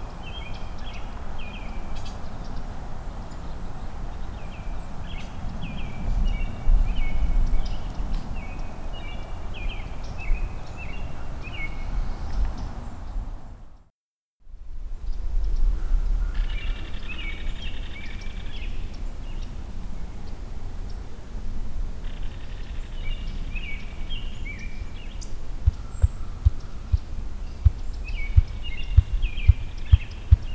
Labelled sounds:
Ruffed Grouse (Bonasa umbellus)
- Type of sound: drumming